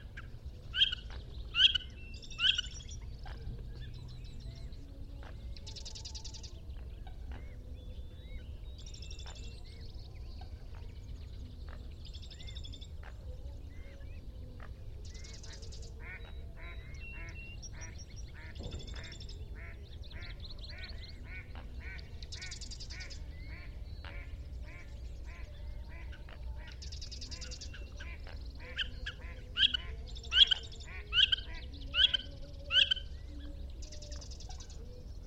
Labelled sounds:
Black-necked Grebe (Podiceps nigricollis)
- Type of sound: call
- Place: Ciénegas del Lerma, México, Mexico
- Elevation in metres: 2600
- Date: 2015-06-21 09:00
- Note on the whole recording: two adults in a canal, and by our presence they get separated, and one adult call the other